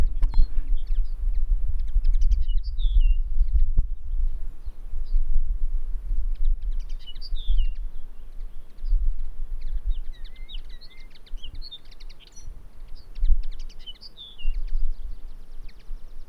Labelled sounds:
Common Linnet (Linaria cannabina)
- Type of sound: song
- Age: adult
- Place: Plévin, Côtes-d'Armor, Bretagne, France
- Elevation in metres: 190
- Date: 2020-05-14 11:00